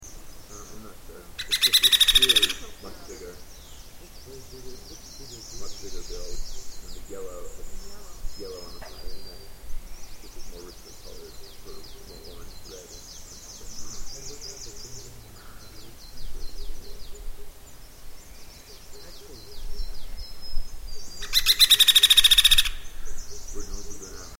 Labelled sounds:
Darjeeling Woodpecker (Dendrocopos darjellensis)
- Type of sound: song
- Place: Bhutan
- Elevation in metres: 2000
- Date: 2011-08-04 10:00